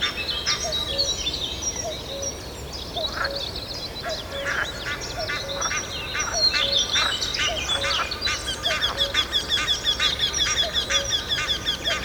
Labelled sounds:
Eurasian Wryneck (Jynx torquilla)
- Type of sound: song